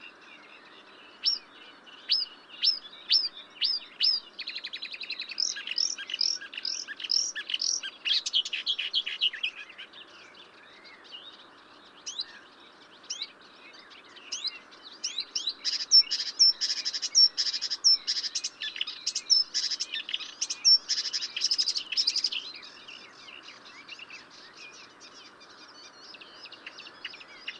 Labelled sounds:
Marsh Warbler (Acrocephalus palustris)
- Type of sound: song